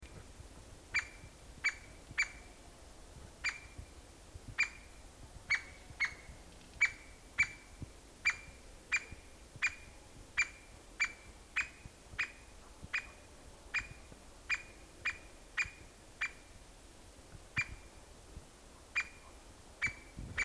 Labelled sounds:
White-backed Woodpecker (Dendrocopos leucotos)
- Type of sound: alarm call
- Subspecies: lilfordi
- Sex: male
- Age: adult
- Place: Pescasseroli, Provincia dell'Aquila, Abruzzo, Italy
- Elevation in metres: 1200
- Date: 2020-01-20 15:00
- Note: Adult male foraging and calling in mature beech forest at mid level. Temperature around zero degrees C. Recording not edited or modified